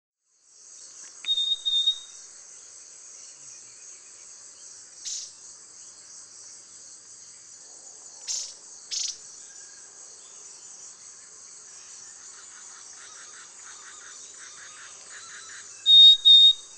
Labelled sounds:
Green Hylia (Hylia prasina)
- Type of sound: call, song
- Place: Kombo East, West Coast Region, Gambia
- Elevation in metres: 20
- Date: 2018-06-26 07:00